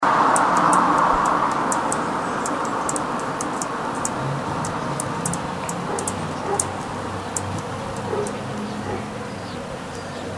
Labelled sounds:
Antillean Mango (Anthracothorax dominicus)
- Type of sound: call
- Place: La Parguera, Puerto Rico
- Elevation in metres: 2
- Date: 2010-04-06 06:55
- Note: Calls of females foraging at Inga tree